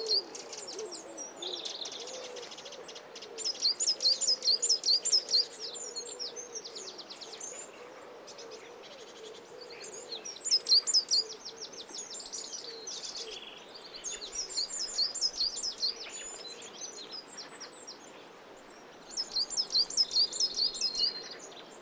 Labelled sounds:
Coal Tit (Periparus ater)
- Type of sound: song